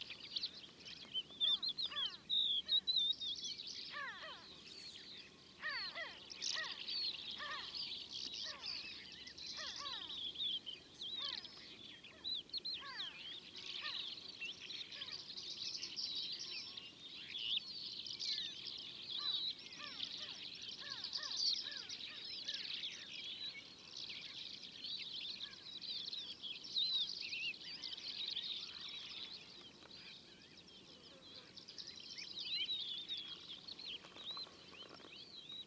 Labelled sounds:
Pin-tailed Sandgrouse (Pterocles alchata)
- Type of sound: flight call
- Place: Campo de Belchite (near Codo), Zaragoza, Aragon, Spain
- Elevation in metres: 260
- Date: 2022-05-19 06:00